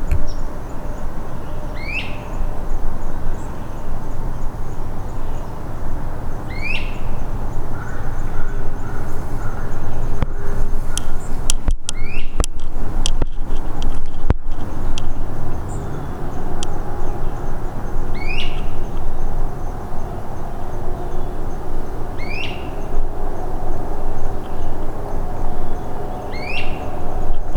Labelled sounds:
Great Crested Flycatcher (Myiarchus crinitus)
- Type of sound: call